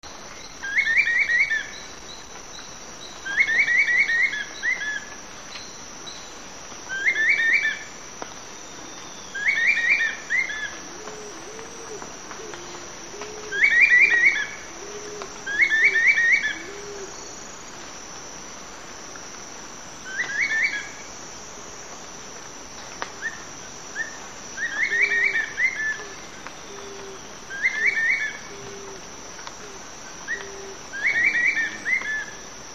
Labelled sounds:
Bright-rumped Attila (Attila spadiceus)
- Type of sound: call
- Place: Los Fierros, Noel Kempff Mercado NP (Santa Cruz)., Bolivia
- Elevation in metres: 200